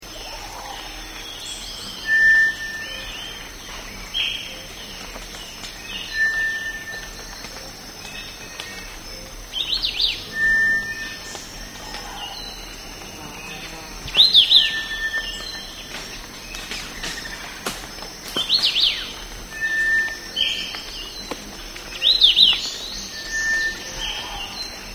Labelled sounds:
Cinereous Tinamou (Crypturellus cinereus)
- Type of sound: Song
- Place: Antofagasta, Riberalta, Beni, Bolivia
- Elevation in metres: 135
- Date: 1995-06-16 7:15
- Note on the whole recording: Along the river beyond the village